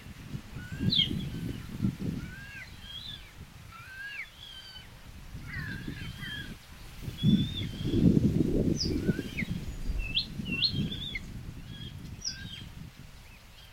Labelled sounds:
Blyth's Reed Warbler (Acrocephalus dumetorum)